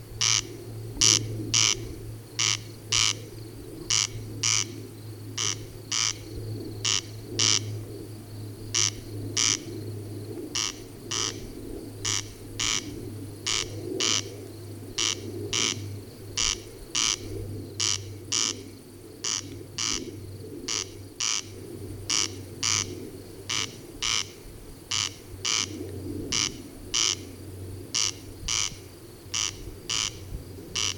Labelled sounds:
Corn Crake (Crex crex)
- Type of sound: song
- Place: Arrondissement de Die (near Plan-de-Baix), Drôme, Auvergne-Rhône-Alpes, France
- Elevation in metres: 800
- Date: 2023-06-20 22:00